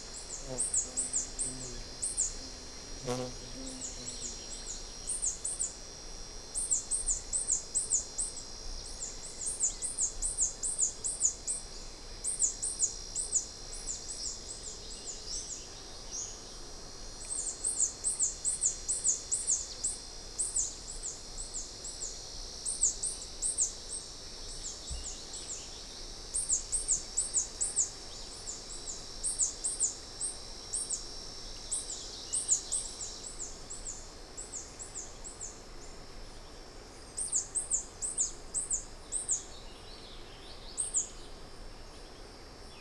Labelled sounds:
White-chinned Sapphire (Chlorestes cyanus)
- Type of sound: song